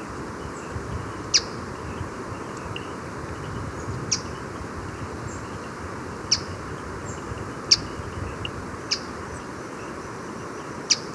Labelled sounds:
Ash-colored Tapaculo (Myornis senilis)
- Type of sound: song